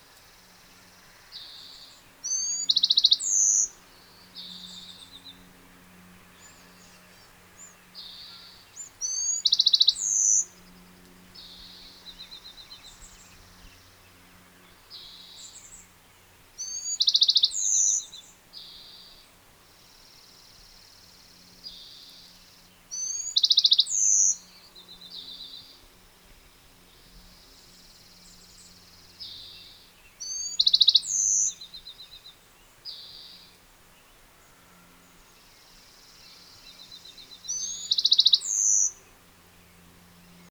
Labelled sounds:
Bewick's Wren (Thryomanes bewickii)
- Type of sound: song